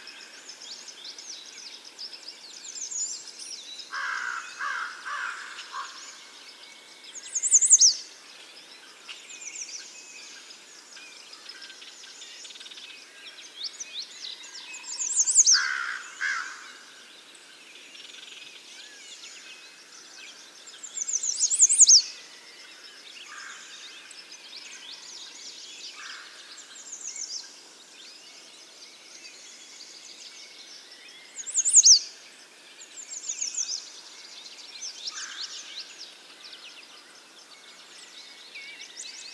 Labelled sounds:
American Redstart (Setophaga ruticilla)
- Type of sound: song